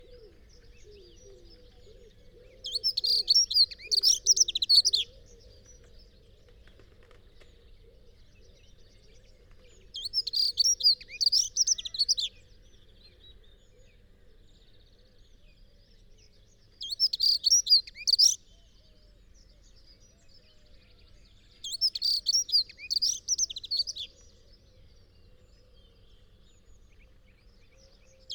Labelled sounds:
Dunnock (Prunella modularis)
- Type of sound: song
- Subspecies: occidentalis
- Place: Ryedale District (near Helperthorpe), North Yorkshire, England, United Kingdom
- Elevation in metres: 80
- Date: 2019-03-02 07:02